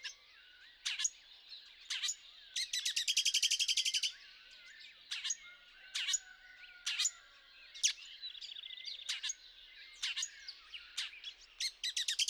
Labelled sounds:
White-throated Towhee (Melozone albicollis)
- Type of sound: song